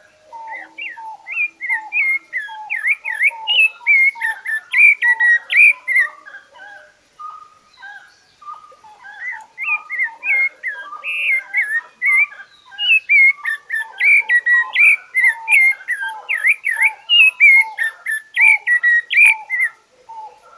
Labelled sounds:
Rufous-bellied Thrush (Turdus rufiventris)
- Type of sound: song